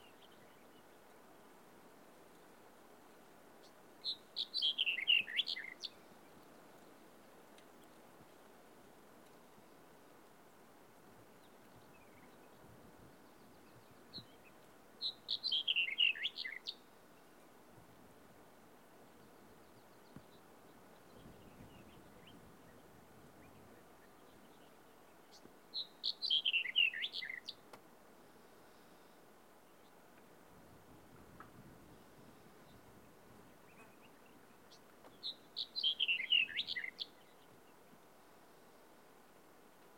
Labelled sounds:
Black-headed Bunting (Emberiza melanocephala)
- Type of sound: song
- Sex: male
- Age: adult
- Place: Lac Karla Kanalia, Greece
- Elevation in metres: 50
- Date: 2022-05-10 18:00
- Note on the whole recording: On an electric wire overlooking a shrubby heath and a steppe lawn Recorded with Zoom H4N Pro